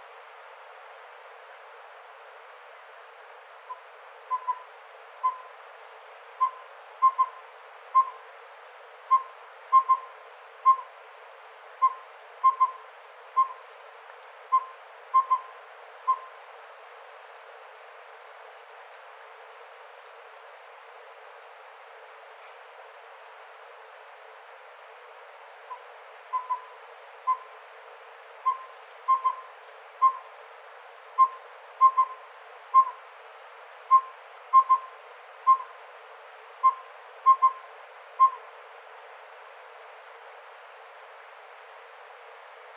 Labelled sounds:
Collared Owlet (Taenioptynx brodiei)
- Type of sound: song